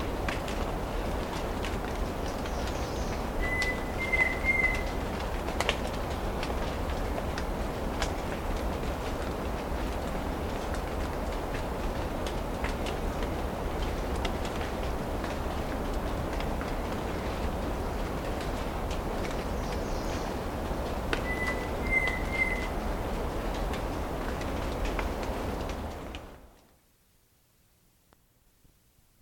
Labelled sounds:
White-bellied Antpitta (Grallaria hypoleuca)